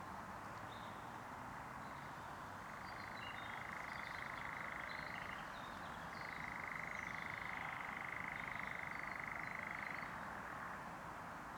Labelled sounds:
European Nightjar (Caprimulgus europaeus)
- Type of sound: song
- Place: Treekerpunt (near Leusden), Leusden, Utrecht, Netherlands
- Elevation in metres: 13
- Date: 2020-06-02 22:00
- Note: Olympus LS12 with 2 Primo EM172 mics. Recorded at a small heathland area with both pine and deciduous trees (e.g. birch, oak)